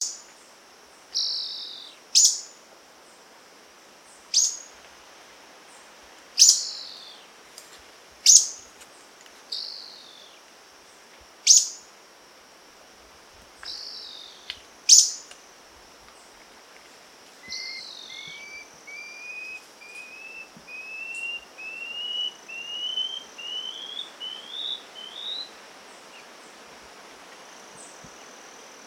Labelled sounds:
Common Scale-backed Antbird (Willisornis poecilinotus)
- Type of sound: call, song
- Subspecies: poecilinotus
- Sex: female, male
- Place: Sistemas de Trilhas do PPBio, Parque Nacional do Viruá, Caracaraí, Roraima, Brazil
- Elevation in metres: 80
- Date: 2018-03-17 07:30